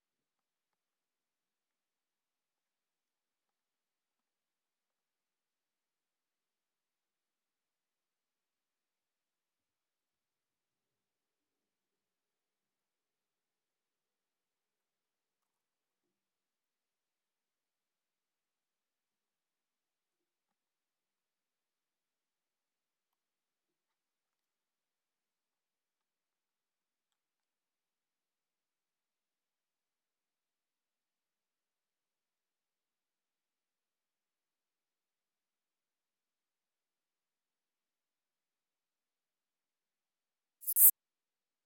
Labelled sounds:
Exposed Saddle Bush-cricket (Synephippius obvius)
- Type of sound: calling song